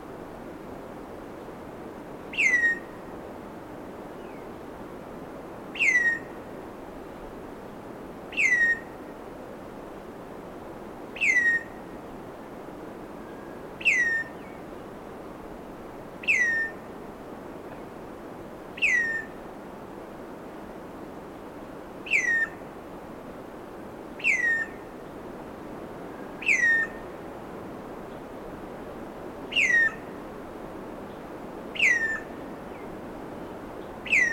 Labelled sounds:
Chestnut-crowned Antpitta (Grallaria ruficapilla)
- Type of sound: call